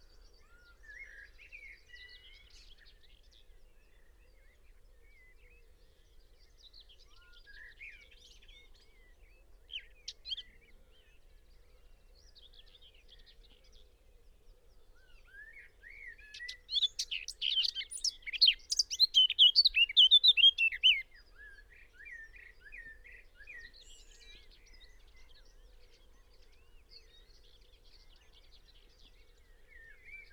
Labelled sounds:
Eurasian Blackcap (Sylvia atricapilla)
- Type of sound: song